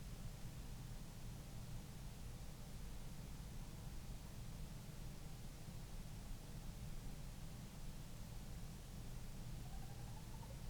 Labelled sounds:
Tawny Owl (Strix aluco)